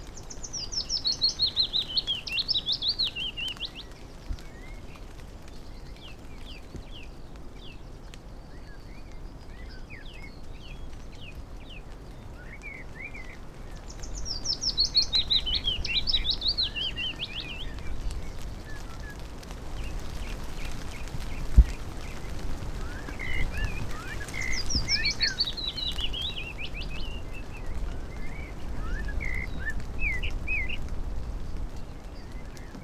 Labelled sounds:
Willow Warbler (Phylloscopus trochilus)
- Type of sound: song